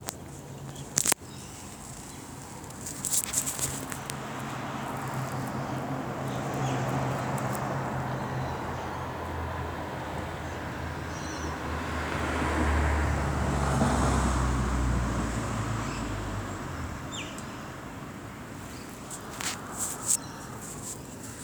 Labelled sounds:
Australian White Ibis (Threskiornis molucca)
- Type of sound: call
- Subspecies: molucca
- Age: adult
- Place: Collins St at Botany Rd (near Beaconsfield), Council of the City of Sydney, New South Wales, Australia
- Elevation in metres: 50
- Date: 2020-08-30 06:51